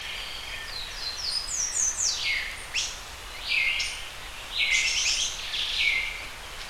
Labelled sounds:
Cinnamon-vented Piha (Lipaugus lanioides)
- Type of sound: call
- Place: Intervales National Park, Sao Paulo, Brazil
- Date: 2004-08-05 11:00
- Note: ID certainty 90%. (Archiv. tape 331 side A track 37 seq. A)